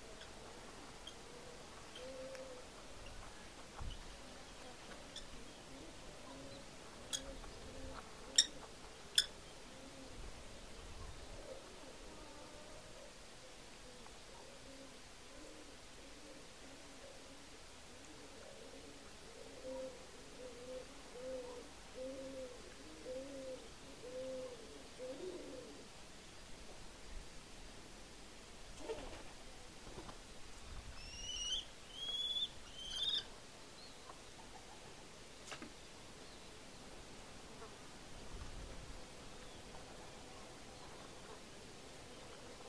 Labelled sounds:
Common Kestrel (Falco tinnunculus)
- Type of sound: call